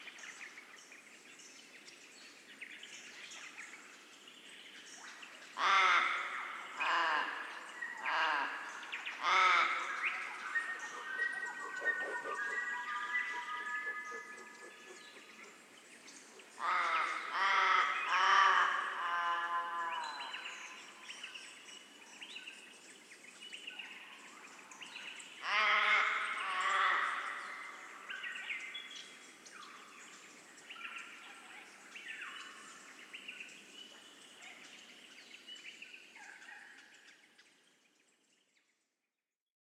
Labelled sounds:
Forest Raven (Corvus tasmanicus)
- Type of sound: call